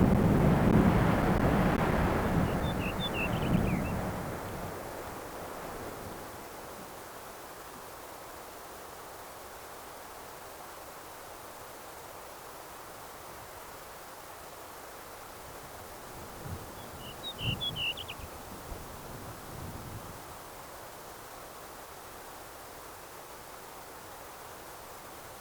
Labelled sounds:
Common Rock Thrush (Monticola saxatilis)
- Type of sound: song